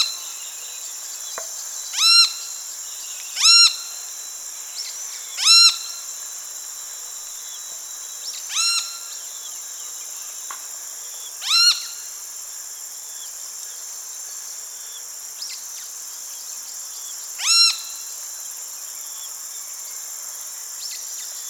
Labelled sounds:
Great Kiskadee (Pitangus sulphuratus)
- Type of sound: call